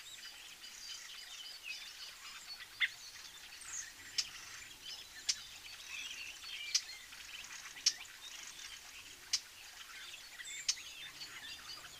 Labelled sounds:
Redwing (Turdus iliacus)